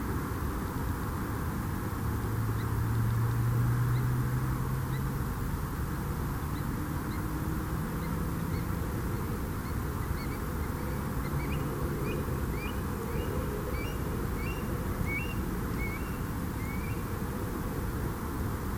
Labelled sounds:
Eurasian Stone-curlew (Burhinus oedicnemus)
- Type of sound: flight call, nocturnal flight call
- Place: Chesterton, Cambridge, United Kingdom
- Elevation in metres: 10
- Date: 2018-04-10 21:55